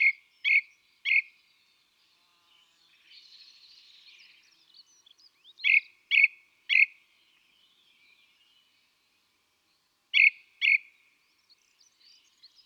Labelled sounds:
Ring Ouzel (Turdus torquatus)
- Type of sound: song